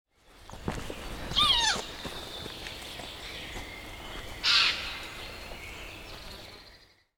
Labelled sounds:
Eurasian Jay (Garrulus glandarius)
- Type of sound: alarm call
- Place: Salgótarján, Salgótarján District, Nógrád County, Hungary
- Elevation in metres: 500
- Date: 2018-05-28 17:30